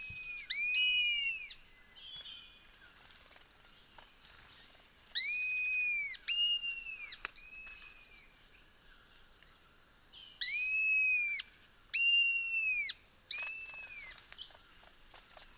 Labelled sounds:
Rusty-margined Flycatcher (Myiozetetes cayanensis)
- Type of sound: song
- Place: Un Poco del Choco, Pichincha, Ecuador
- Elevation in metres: 1700
- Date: 2019-08-22 16:30